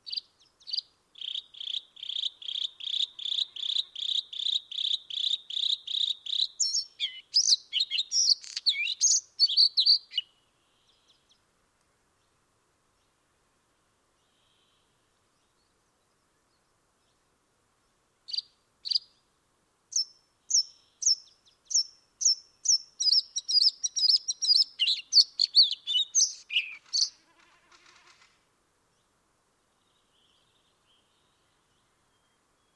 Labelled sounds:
Bluethroat (Luscinia svecica)
- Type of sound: song